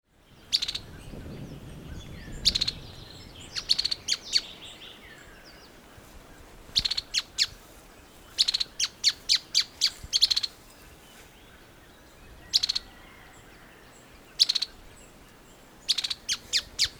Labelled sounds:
White-throated Tyrannulet (Mecocerculus leucophrys)
- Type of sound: song
- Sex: female
- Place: Parque Natural Chicaque, Cundinamarca, Colombia
- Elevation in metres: 2300
- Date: 2016-01-07 05:50